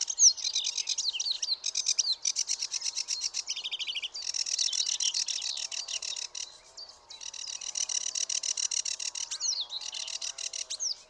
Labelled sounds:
Sedge Warbler (Acrocephalus schoenobaenus)
- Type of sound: song